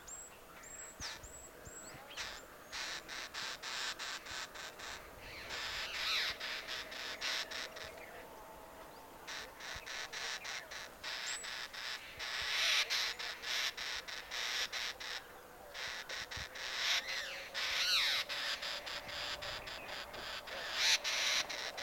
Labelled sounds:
Jungle Babbler (Argya striata)
- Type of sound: alarm call, call
- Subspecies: sindiana
- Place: Sasan, Junagadh, Gujarat, India
- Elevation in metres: 160
- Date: 2012-02-13 18:00
- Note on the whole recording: Flock of 8-10 getting excited by passing jeep. At boundary wall of national park near Gir Birding Lodge